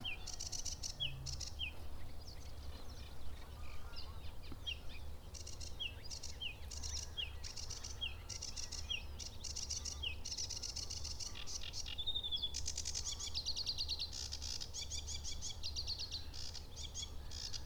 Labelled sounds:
Sedge Warbler (Acrocephalus schoenobaenus)
- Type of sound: song
- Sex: male
- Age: adult
- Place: Lake Takern, Sweden
- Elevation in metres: 100
- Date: 2022-05-23 08:12